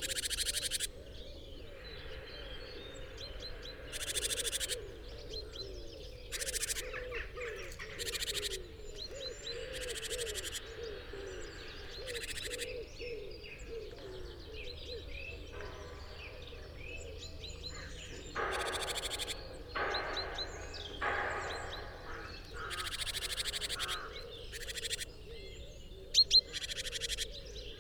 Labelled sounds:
Great Tit (Parus major)
- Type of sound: call